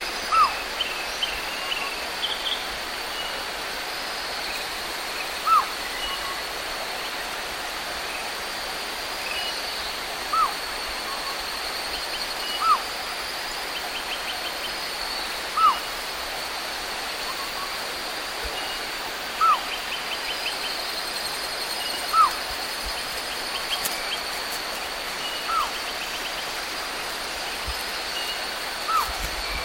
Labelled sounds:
Black-bellied Malkoha (Phaenicophaeus diardi)
- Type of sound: call
- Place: Paya Maga, Sarawak, Borneo, Malaysia
- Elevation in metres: 1200
- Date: 2014-11-02 15:30